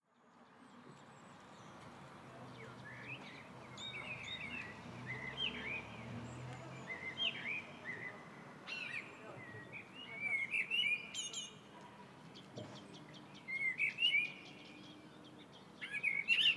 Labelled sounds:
Common Blackbird (Turdus merula)
- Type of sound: song
- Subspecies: merula
- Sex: male
- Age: adult
- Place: Hochdorf / Enz, Baden-Württemberg, Germany
- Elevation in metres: 360
- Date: 2023-02-23 18:21